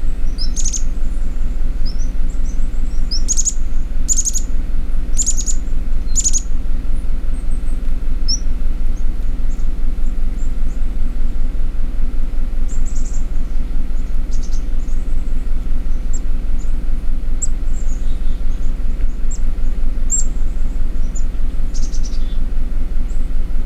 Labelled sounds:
Black-capped Chickadee (Poecile atricapillus)
- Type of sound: call